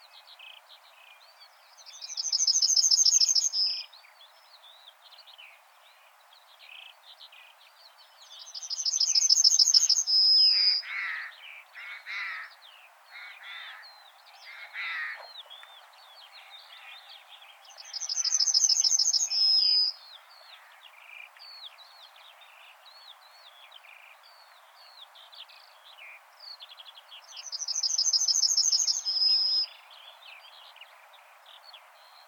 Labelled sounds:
Yellowhammer (Emberiza citrinella)
- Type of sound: song